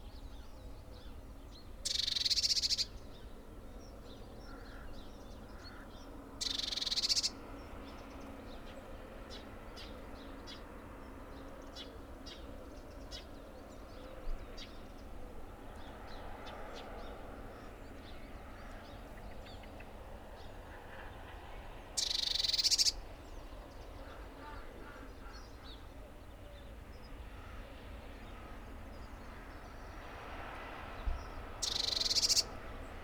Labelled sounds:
Eurasian Blue Tit (Cyanistes caeruleus)
- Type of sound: call